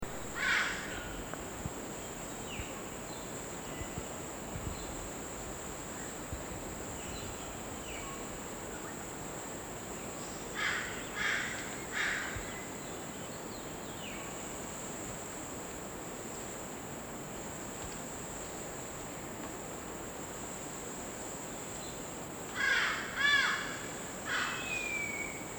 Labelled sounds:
White-billed Crow (Corvus woodfordi)
- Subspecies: woodfordi
- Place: Vundutara-Pavora River, Choisul, Solomon Islands
- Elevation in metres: 50